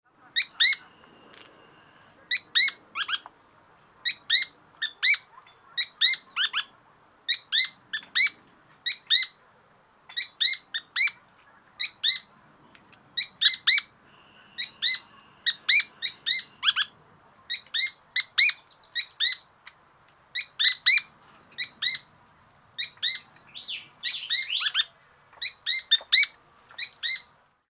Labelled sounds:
Azara's Spinetail (Synallaxis azarae)
- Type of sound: song
- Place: Inca Bridge, Machu Picchu, Peru
- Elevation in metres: 2400
- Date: 2016-12-20